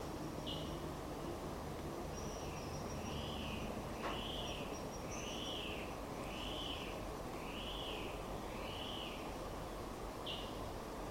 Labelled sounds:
Varied Triller (Lalage leucomela)
- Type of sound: call
- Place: Cassowary House, Kuranda, Queensland, Australia
- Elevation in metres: 360
- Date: 2017-07-22 10:30